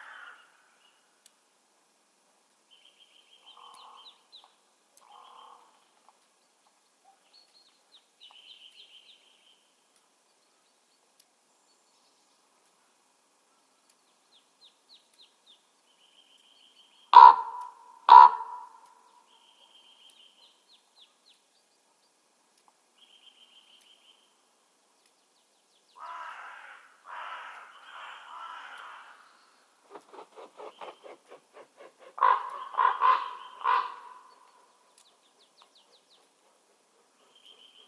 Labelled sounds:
Northern Raven (Corvus corax)
- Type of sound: call